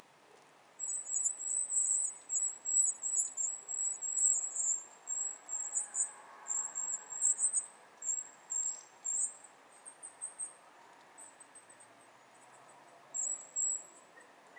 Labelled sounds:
Goldcrest (Regulus regulus)
- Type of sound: call
- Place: Stolowe Mts NP (near Radków), Kłodzko County, Lower Silesian Voivodeship, Poland
- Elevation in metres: 500
- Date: 2024-02-29 16:45